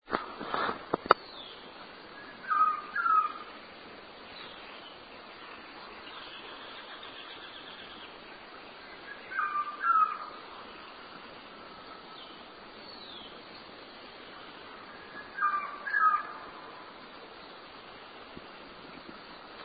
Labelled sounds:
Chestnut-crowned Antpitta (Grallaria ruficapilla)
- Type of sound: song
- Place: Iguaque National Park (near Paipa), Boyaca, Colombia
- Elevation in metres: 2900
- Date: 2008-10-14 14:00
- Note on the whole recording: grabación original